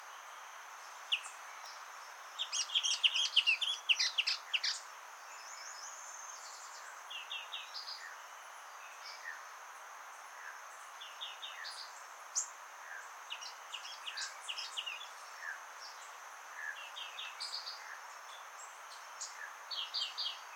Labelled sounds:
Black-and-white Becard (Pachyramphus albogriseus)
- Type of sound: call, song
- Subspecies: guayaquilensis
- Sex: female
- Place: Mindo (near San Carlos), Cantón San Miguel de Los Bancos, Pichincha, Ecuador
- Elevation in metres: 1500
- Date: 2023-10-13 15:00
- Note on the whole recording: very light amount of noise reduction (to reduce sound of waterfall); plus high pass at 1000Hz for same; female-plumaged bird, foraging alone, ca. 2-6m above ground in second-growth; recorded over course of ca. 15 minutes; the louder vocalizations after 1:42 sec and beyond is after playback, but all prior to this moment is without playback; this is P. salvini (Krabbe, Areta, Musher 2023); watching this particular bird in the field I described it as having a cinnamon crown but that is my misuse of the color term--Krabbe et al describe female crown of this species as dull chestnut